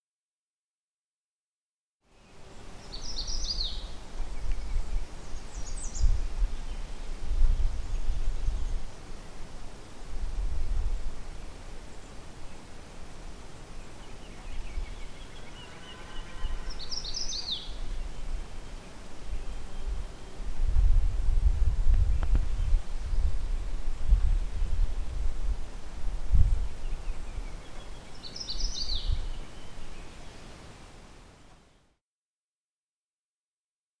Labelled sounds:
Magnolia Warbler (Setophaga magnolia)
- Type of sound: song
- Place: Fraser-Fort George F (near Willow River), Fraser-Fort George, British Columbia, Canada
- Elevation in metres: 600
- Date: 2016-06-09 18:54
- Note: Bird calling from high in an aspen at the treeline at the edge of a farm field. Called continuously for 10+ minutes